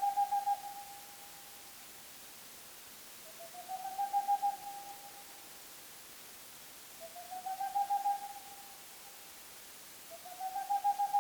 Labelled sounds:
Boreal Owl (Aegolius funereus)